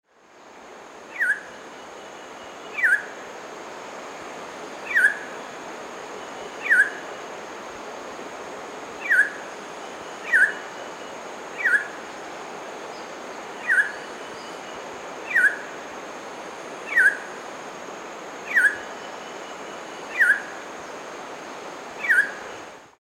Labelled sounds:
Mountain Oriole (Oriolus percivali)
- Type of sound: song
- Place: Kabolet River, Kapcherop Forest, Cherengani Mountains, Kenya
- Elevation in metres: 2000
- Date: 2017-12-08 16:30